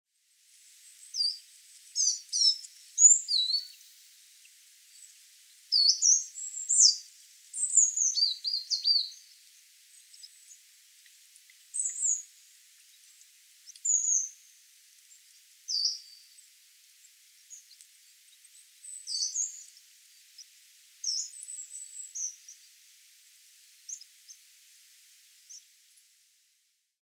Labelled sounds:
Coal Tit (Periparus ater)
- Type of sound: call
- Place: Lümanda vald, Saaremaa, Estonia
- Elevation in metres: 0
- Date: 2017-09-26 07:25